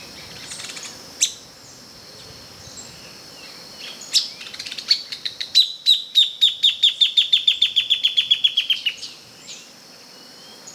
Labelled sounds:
Greater Thornbird (Phacellodomus ruber)
- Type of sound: call, song
- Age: adult
- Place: Parque Nacional de Ilha Grande, São Jorge do Patrocínio, Paraná., Brazil
- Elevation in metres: 380
- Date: 2020-10-27 06:30